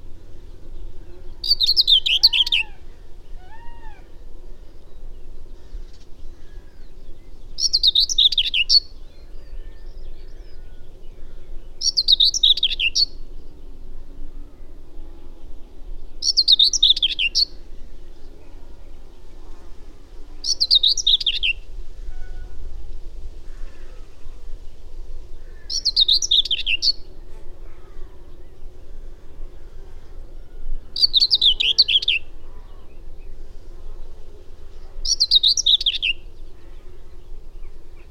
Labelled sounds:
Common Whitethroat (Curruca communis)